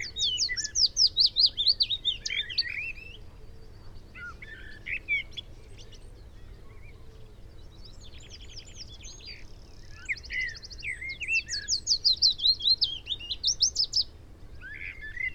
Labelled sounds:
Willow Warbler (Phylloscopus trochilus)
- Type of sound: song